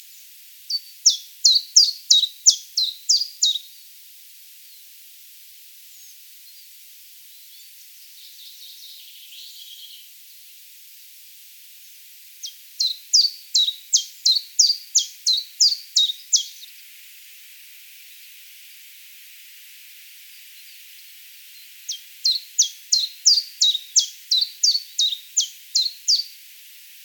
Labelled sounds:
Common Chiffchaff (Phylloscopus collybita)
- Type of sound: song
- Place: Irdning (near Altirdning), Liezen, Steiermark, Austria
- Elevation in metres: 700
- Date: 2023-03-17 09:30